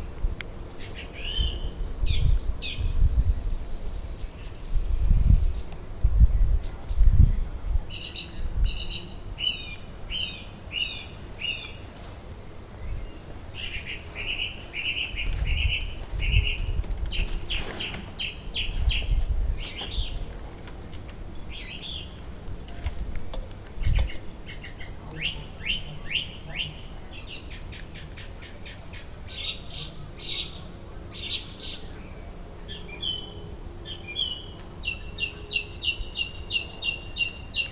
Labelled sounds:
Song Thrush (Turdus philomelos)
- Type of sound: song